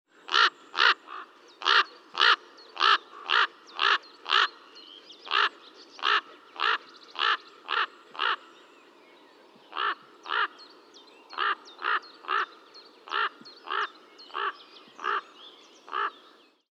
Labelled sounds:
Northern Raven (Corvus corax)
- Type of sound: flight call
- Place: Le Dévoluy, Hautes-Alpes, Provence-Alpes-Côte d'Azur, France
- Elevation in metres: 1000
- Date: 2011-05-17